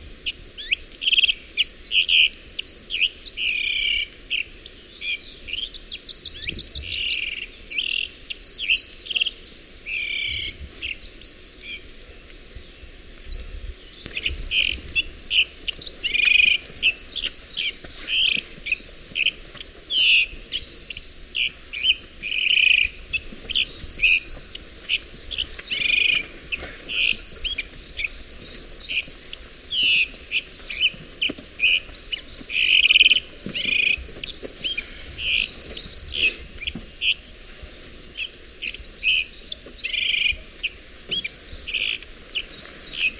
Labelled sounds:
Long-tailed Thrush (Zoothera dixoni)
- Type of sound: song